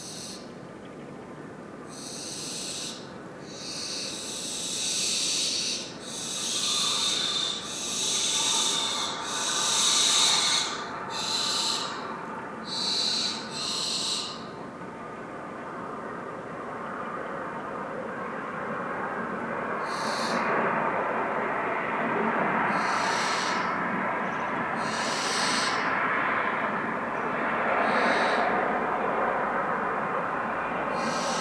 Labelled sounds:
Western Barn Owl (Tyto alba)